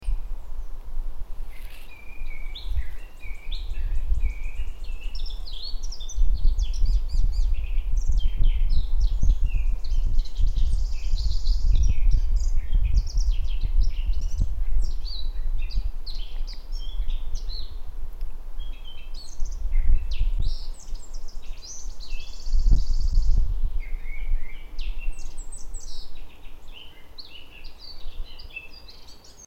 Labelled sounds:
Eurasian Blackcap (Sylvia atricapilla)
- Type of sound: song
- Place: Hågadalen, Uppsala, Uppland, Sweden
- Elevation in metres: 10
- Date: 2020-05-09 09:30